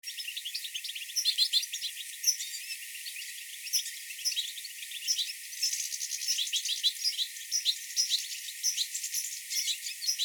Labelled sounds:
European Goldfinch (Carduelis carduelis)
- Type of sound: call
- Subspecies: volgensis
- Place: Ryksha, Russian Federation
- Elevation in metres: 120
- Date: 2014-08-31 08:30